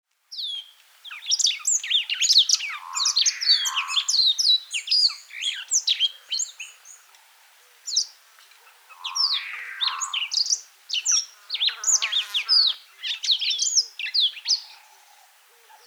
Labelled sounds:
Black-throated Canary (Crithagra atrogularis)
- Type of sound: song
- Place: Nanzhila plains, Kafue National Park, Southern Province, Zambia
- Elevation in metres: 1000
- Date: 2020-07-11